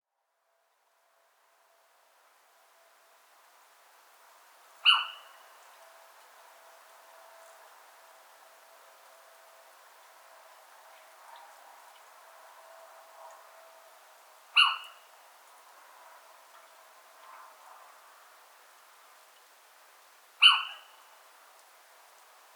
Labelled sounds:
Little Owl (Athene noctua)
- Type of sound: song
- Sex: male
- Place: Ida Gerhard, Netherlands
- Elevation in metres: 10
- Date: 2021-09-17 01:44
- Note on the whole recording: very close to the microphone!